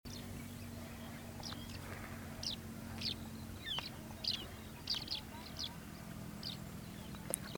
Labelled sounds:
Greater Short-toed Lark (Calandrella brachydactyla)
- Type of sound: flight call
- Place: PM India saldi pond
- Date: 2012-01-01